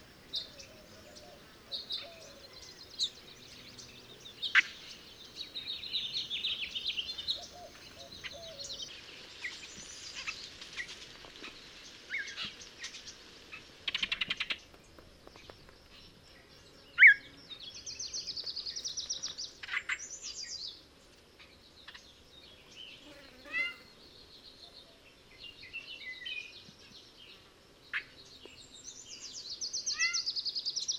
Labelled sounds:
Yellow-breasted Chat (Icteria virens)